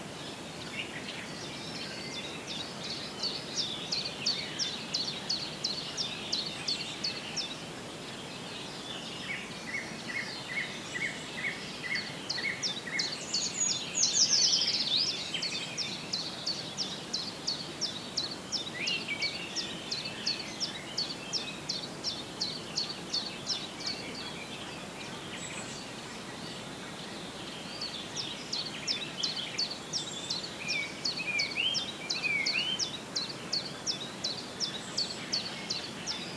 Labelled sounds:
Eurasian Treecreeper (Certhia familiaris)
- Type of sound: song